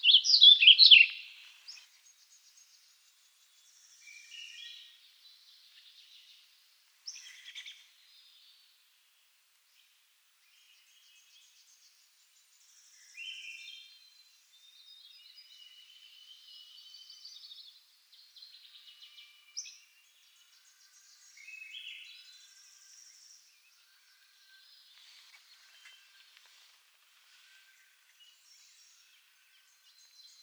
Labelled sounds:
Warbling Vireo (Vireo gilvus)
- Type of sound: song